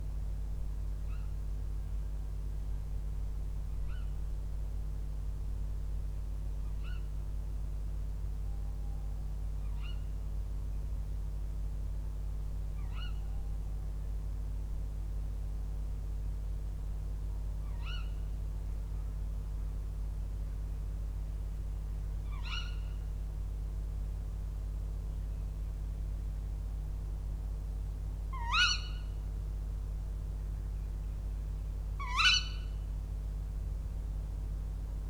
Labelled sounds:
Tawny Owl (Strix aluco)
- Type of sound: flight call
- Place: Précy-sous-Thil, Côte-d'Or, Bourgogne-Franche-Comté, France
- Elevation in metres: 320
- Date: 2021-05-03 00:18